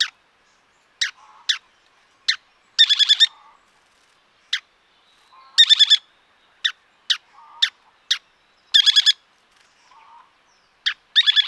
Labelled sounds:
Blackish-headed Spinetail (Synallaxis tithys)
- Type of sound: call